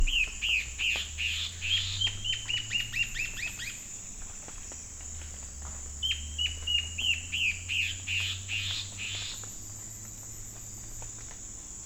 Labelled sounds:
Peruvian Warbling Antbird (Hypocnemis peruviana)
- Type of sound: song
- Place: Brazil
- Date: 2009-04-13
- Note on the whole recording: track T2032